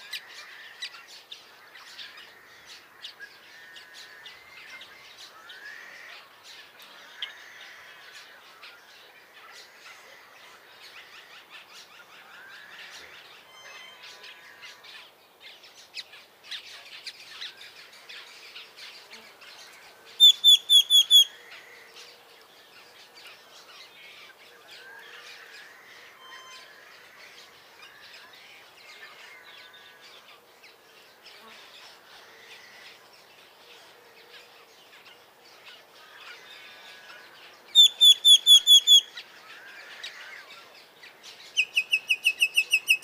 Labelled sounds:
Great-tailed Grackle (Quiscalus mexicanus)